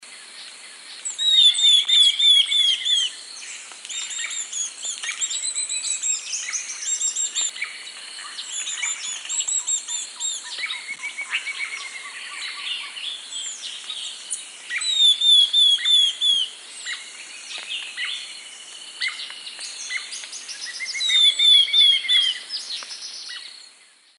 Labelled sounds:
Chestnut-crowned Becard (Pachyramphus castaneus)
- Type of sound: call, song
- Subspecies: castaneus
- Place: Ubatuba, SP. Folha Seca, Brazil
- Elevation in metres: 30
- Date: 1995-08-12 08:00